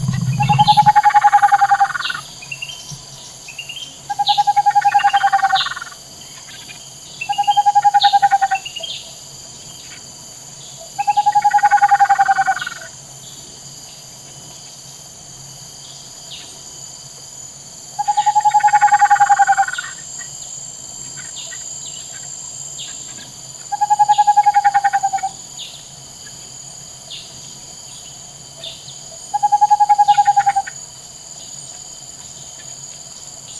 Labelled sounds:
Chestnut-winged Babbler (Cyanoderma erythropterum)
- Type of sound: song
- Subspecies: erythroptera
- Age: adult
- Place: Peninsular Malaysia (near Ipoh), Perak, Malaysia
- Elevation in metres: 100
- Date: 2021-01-18 09:00
- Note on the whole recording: A pair foraging in dense undergrowth for animal prey. They call out frequently while foraging. Calls are a haunting ‘hooting-like call’ described as ‘po-po-po’, ‘pu-pu-pu’ or ‘hu-hu-hu’ by various authors. Calls are of low frequency (4 kHz), consist of 8-14 evenly spaced notes, last ~ 2 seconds and repeated after 2-8 seconds. The partner may make the same call or offer a response towards the end of the call by uttering a coarse rattle described best as ‘churrchurr’ or ‘chirrherr’ (Wells 2007). This response from the partner can be seen in the sonogram